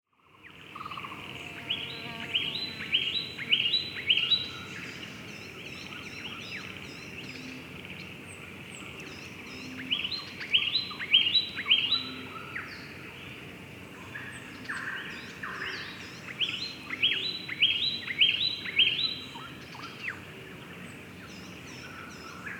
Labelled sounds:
Satin Flycatcher (Myiagra cyanoleuca)
- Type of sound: song
- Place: Lune River, Huon Valley Council, Tasmania, Australia
- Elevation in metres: 50
- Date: 2020-11-19 08:00